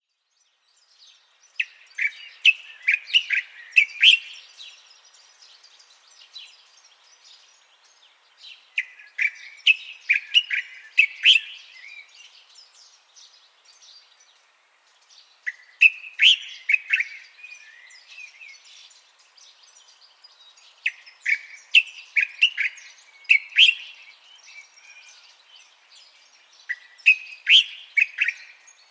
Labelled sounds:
Common Bulbul (Pycnonotus barbatus)
- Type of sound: song
- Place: Taroudant, Morocco
- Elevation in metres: 240
- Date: 2017-03-10 07:00